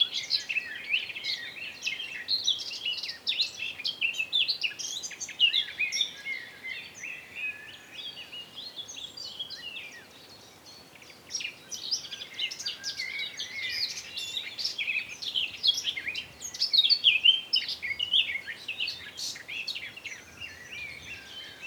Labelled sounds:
Eurasian Blackcap (Sylvia atricapilla)
- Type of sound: song